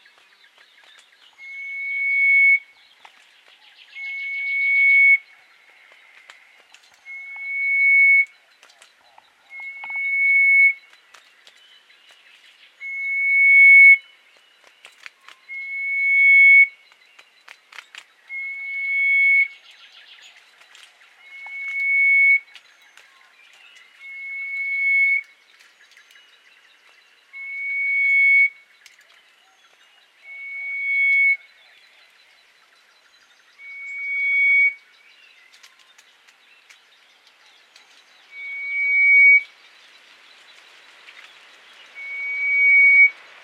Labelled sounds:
Rubeho Warbler (Scepomycter rubehoensis)
- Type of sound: song